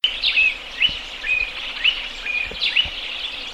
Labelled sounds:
Greater Honeyguide (Indicator indicator)
- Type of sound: song
- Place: Mole National Park, Ghana
- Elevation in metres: 460
- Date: 2013-09-19 09:25